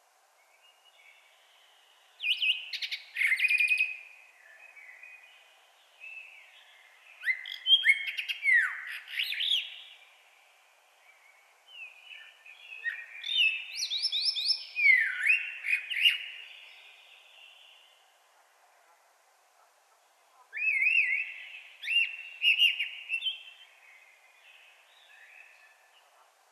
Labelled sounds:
Chinese Blackbird (Turdus mandarinus)